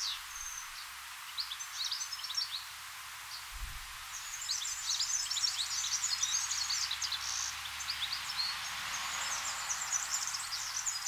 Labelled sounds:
European Serin (Serinus serinus)
- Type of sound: song